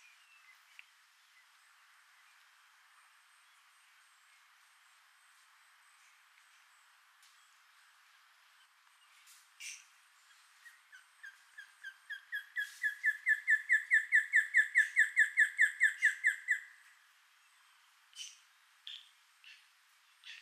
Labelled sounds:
Buff-throated Woodcreeper (Xiphorhynchus guttatus)